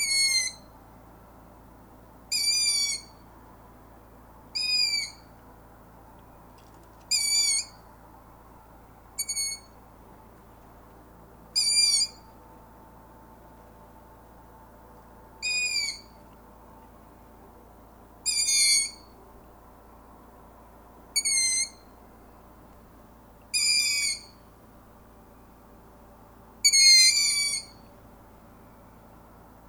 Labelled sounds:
Long-eared Owl (Asio otus)
- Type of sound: begging call